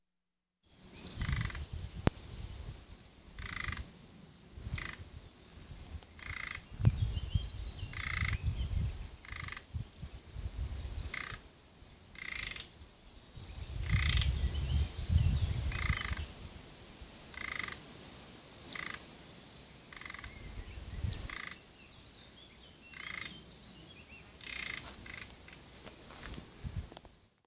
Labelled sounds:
Thrush Nightingale (Luscinia luscinia)
- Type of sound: alarm call
- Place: Östra Styran, Nynäshamn, Stockholms län, Sweden
- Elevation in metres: 30
- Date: 2016-07-02 10:00
- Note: habitat: bushes, near wetlands